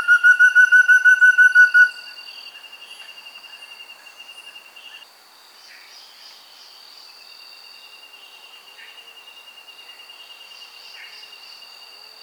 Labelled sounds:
Black-headed Antthrush (Formicarius nigricapillus)
- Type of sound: song